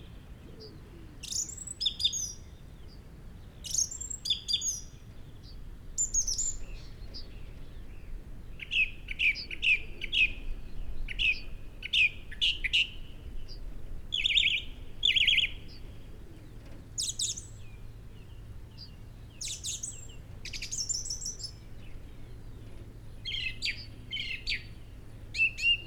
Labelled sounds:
Song Thrush (Turdus philomelos)
- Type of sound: song